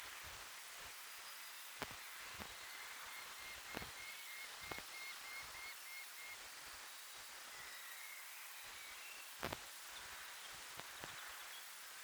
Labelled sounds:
Eurasian Hobby (Falco subbuteo)
- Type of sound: song
- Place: Quévy, Hainaut, Wallonie, Belgium
- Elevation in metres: 80
- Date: 2018-05-04 10:00
- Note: dans une peupleraie le long d'un ruisseau; émet ce chant 10x de suite; ouin ouin ouin de loin à écouter au casque !